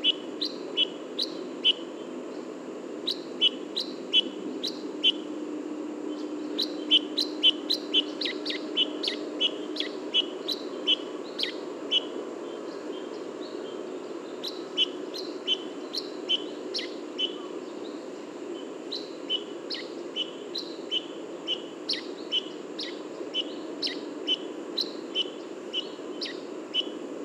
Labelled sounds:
Black Bulbul (Hypsipetes leucocephalus)